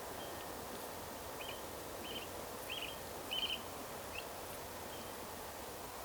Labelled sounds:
Eurasian Stone-curlew (Burhinus oedicnemus)
- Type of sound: call, nocturnal flight call
- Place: Davron, Yvelines, Île-de-France, France
- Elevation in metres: 110
- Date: 2021-09-05 06:00